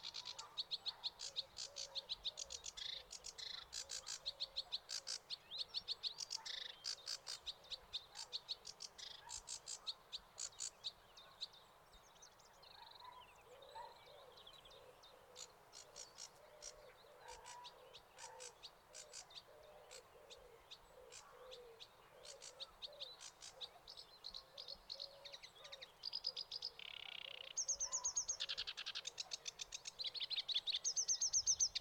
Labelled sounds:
Sedge Warbler (Acrocephalus schoenobaenus)
- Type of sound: song